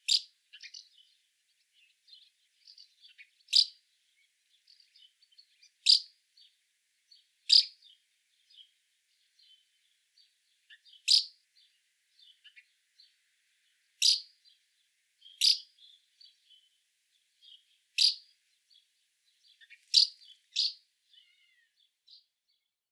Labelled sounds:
Common House Martin (Delichon urbicum)